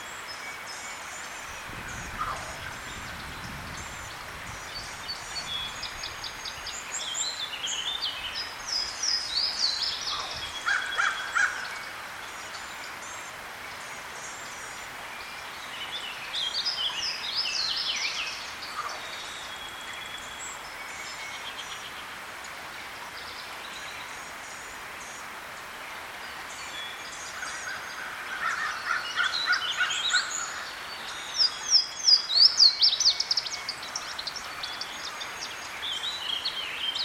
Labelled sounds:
Louisiana Waterthrush (Parkesia motacilla)
- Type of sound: song